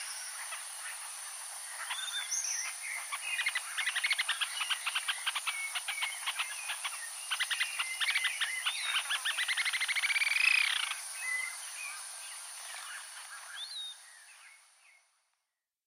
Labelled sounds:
Rufous-tailed Jacamar (Galbula ruficauda)
- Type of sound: call
- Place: Reserva Ecológica de Guapi Açu (REGUA), RJ, Brazil
- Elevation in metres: 30
- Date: 2015-10-30 11:30
- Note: same bird as XC291481